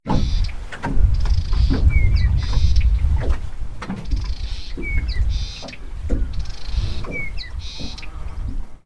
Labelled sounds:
Apolinar's Wren (Cistothorus apolinari)
- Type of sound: song
- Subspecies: apolinari
- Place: Vereda La Puerta, Tota, Lago de Tota (5.506, -72.963) - Tota, Boyaca, Colombia
- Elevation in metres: 3015
- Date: 2020-03-14 08:30